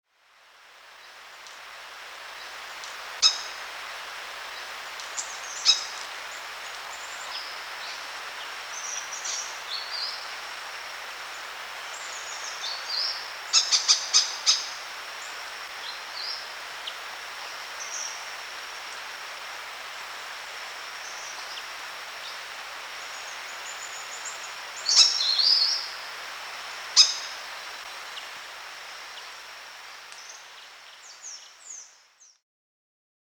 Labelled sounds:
Visayan Fantail (Rhipidura albiventris)
- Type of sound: call
- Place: Mt Canlaon, Negros, Philippines